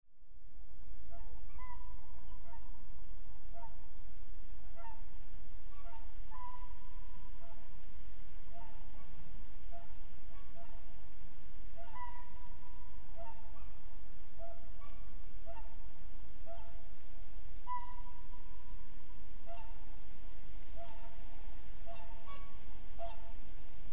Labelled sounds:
Whooper Swan (Cygnus cygnus)
- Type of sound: flight call
- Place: Akcja Siemianowka Bird Ringing Station (near Siemianowka), Podlaskie Voivodeship, Poland
- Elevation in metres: 150
- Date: 2020-10-28 17:00